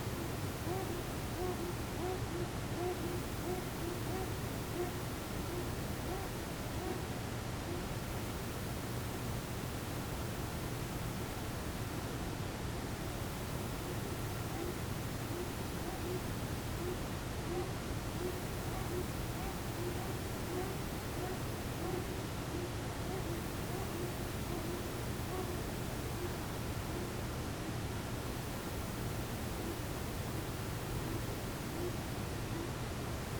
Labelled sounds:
Mallard (Anas platyrhynchos)
- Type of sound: call